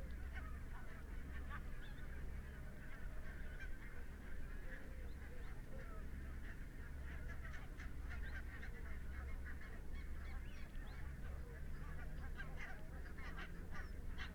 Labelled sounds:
Barnacle Goose (Branta leucopsis)